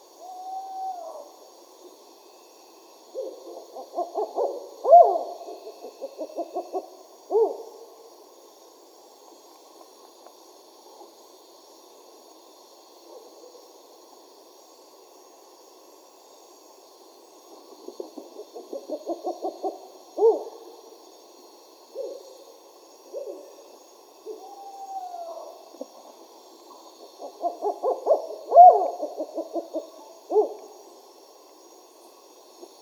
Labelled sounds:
Black-and-white Owl (Strix nigrolineata)
- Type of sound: song